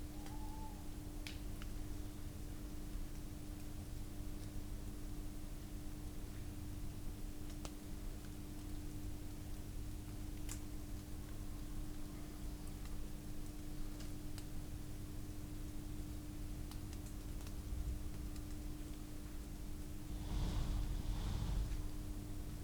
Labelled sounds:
Tawny Owl (Strix aluco)
- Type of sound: call